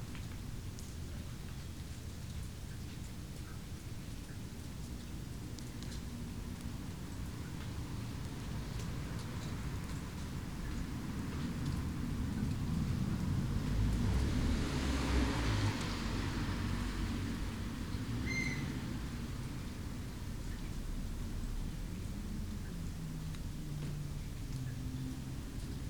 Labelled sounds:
Australasian Swamphen (Porphyrio melanotus)
- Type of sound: nocturnal flight call